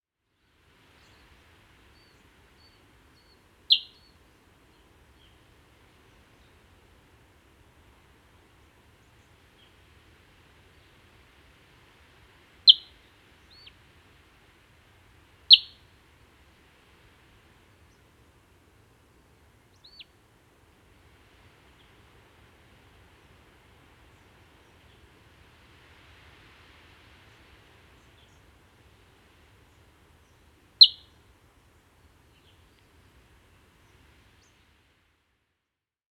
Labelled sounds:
Noisy Scrubbird (Atrichornis clamosus)
- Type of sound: call
- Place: Arpenteur Nature Reserve, Cheynes Beach, Western Australia, Australia
- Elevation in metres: 0
- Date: 2017-07-27 07:30
- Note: Single note calls